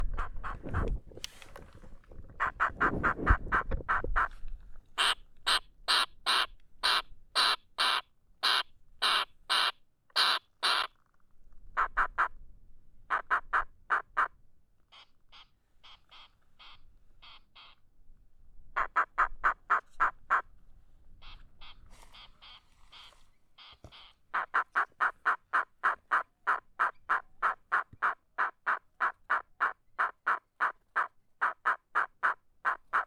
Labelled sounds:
Wilson's Storm Petrel (Oceanites oceanicus)
- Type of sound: song at night during breeding season. Individual singing under a rock. At least
- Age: adult
- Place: Mayes island, France
- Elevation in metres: 20
- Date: 2022-01-12 00:00